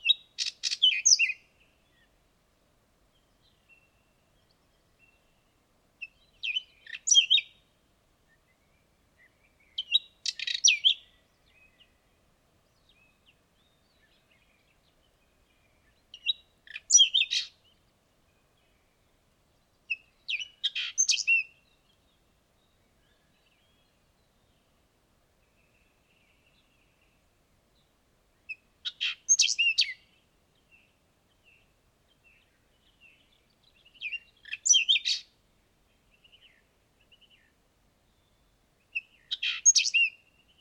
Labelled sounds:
Whinchat (Saxicola rubetra)
- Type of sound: song